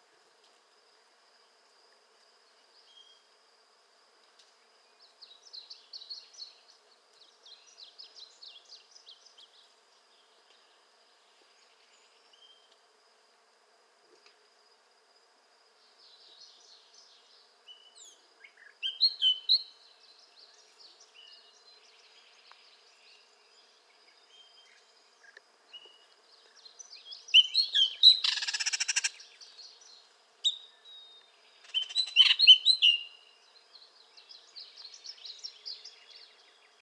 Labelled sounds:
Streak-backed Oriole (Icterus pustulatus)